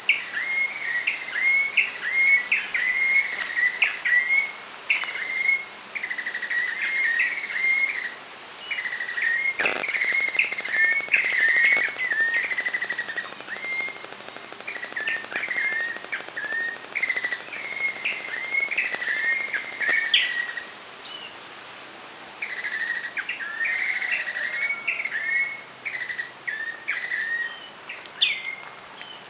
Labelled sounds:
Rufous-tailed Tailorbird (Orthotomus sericeus)
- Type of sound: song
- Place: Riau Archipelago (coordinates not specific), Indonesia
- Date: 2019-09-04 07:38